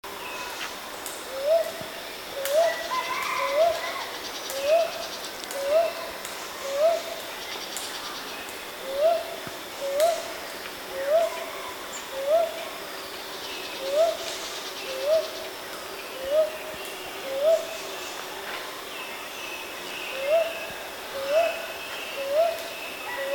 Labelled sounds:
Brown Hawk-Owl (Ninox scutulata)
- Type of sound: song
- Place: Nameri Eco Camp, Potasali, Assam, India
- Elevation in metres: 80
- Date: 2017-02-26 05:45